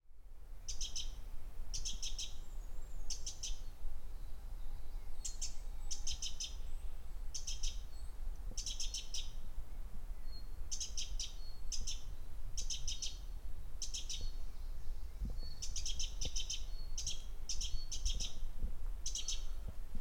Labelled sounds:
Eurasian Wren (Troglodytes troglodytes)
- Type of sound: song
- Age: adult
- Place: Borjomi-Kharagauli NP - HQ area, Georgia
- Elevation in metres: 850
- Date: 2022-05-04 07:00
- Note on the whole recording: Bird singing from rather dense, shady gully a little off trail. Not seen whilst singing. Also Green Warbler, distant Green Woodpecker, Goldcrest in background. Same bird as featured in XC734562